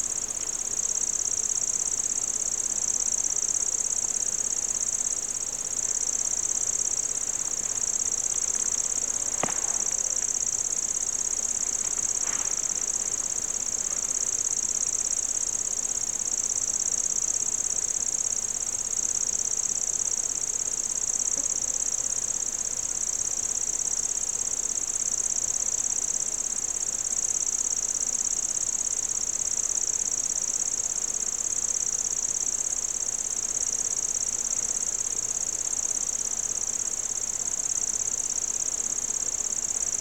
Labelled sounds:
Lanceolated Warbler (Locustella lanceolata)
- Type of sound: song